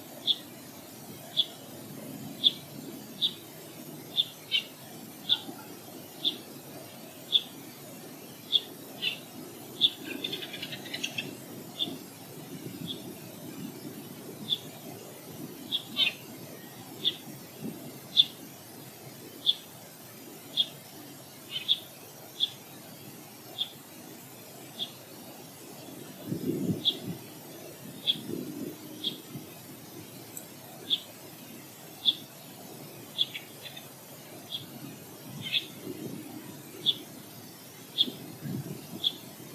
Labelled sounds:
Eurasian Tree Sparrow (Passer montanus)